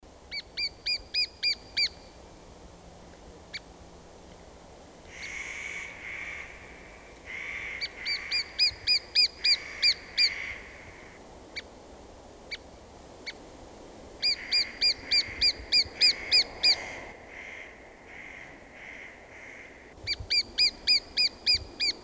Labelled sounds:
Lesser Spotted Woodpecker (Dryobates minor)
- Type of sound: call
- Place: Furnes, Hosbjor, county of Hedmark, Norway
- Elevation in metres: 470
- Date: 2012-09-24